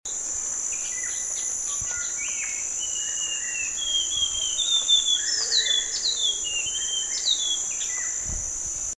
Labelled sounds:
Yellow-bellied Gerygone (Gerygone chrysogaster)
- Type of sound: song
- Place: near Kiunga on Boys Town Road, Papua New Guinea
- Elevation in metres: 50